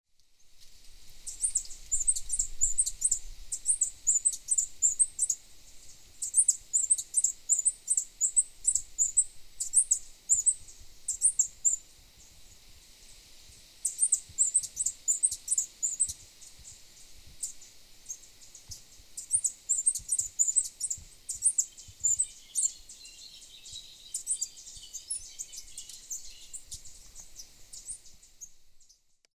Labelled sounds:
Emerald-chinned Hummingbird (Abeillia abeillei)
- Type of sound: song
- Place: Juayua, Sonsonate, El Salvador
- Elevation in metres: 1800
- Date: 2016-11-05 06:00
- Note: Seems to be like a territorial song. The bird perched somewhat at low height and sing. He used to fly to another perch and sing and go back and so on